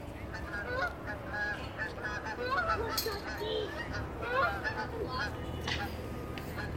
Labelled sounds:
Canada Goose (Branta canadensis)
- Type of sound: flight call
- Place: 7 (near Washington), District of Columbia, District of Columbia, United States
- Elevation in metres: 10
- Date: 2018-12-01 12:30